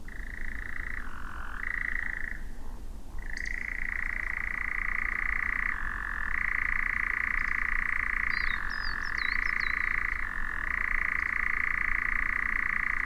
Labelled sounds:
European Nightjar (Caprimulgus europaeus)
- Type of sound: song, wing snapping
- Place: Bernissart, Hainaut, Wallonie, Belgium
- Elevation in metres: 20
- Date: 2020-06-10 23:00